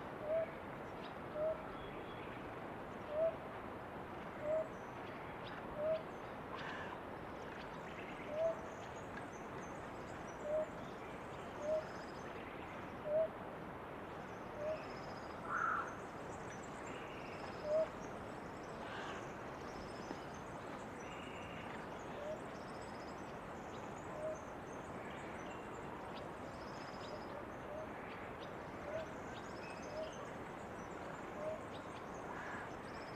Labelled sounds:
Eurasian Hoopoe (Upupa epops)
- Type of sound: call